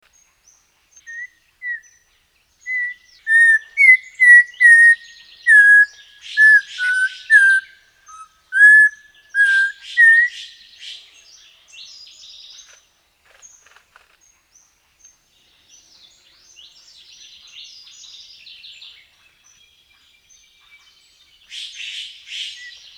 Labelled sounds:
Audubon's Oriole (Icterus graduacauda)
- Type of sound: song
- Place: Cerro Lucero, San Luis Potosí, Mexico
- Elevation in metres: 2100
- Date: 2016-06-07 06:30